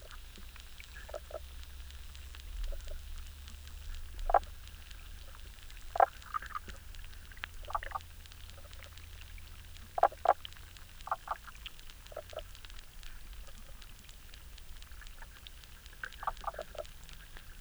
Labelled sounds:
Common Spadefoot (Pelobates fuscus)
- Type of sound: advertisement call